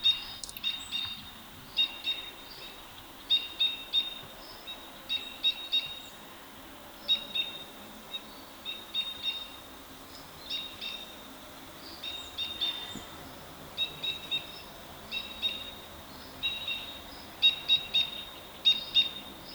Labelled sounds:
Two-barred Crossbill (Loxia leucoptera)